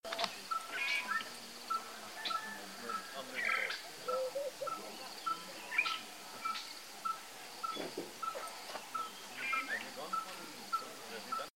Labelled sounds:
Yellow-fronted Tinkerbird (Pogoniulus chrysoconus)
- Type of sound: call
- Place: Kavango, Namibia
- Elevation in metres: 1000
- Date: 2014-12-31 10:00
- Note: Bird seen calling from a small tree in near a campsite